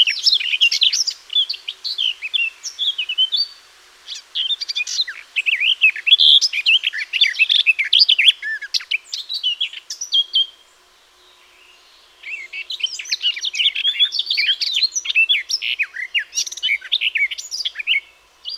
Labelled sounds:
Garden Warbler (Sylvia borin)
- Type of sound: song